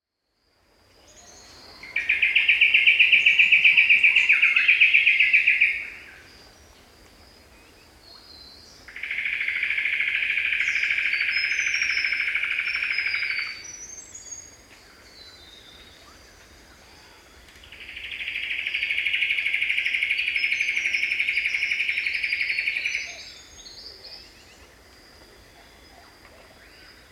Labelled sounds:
Lewin's Honeyeater (Meliphaga lewinii)
- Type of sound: song
- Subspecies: amphochlora
- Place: Diggings Rd, Eungella, Queensland, Australia
- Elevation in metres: 850
- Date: 2018-09-08 16:30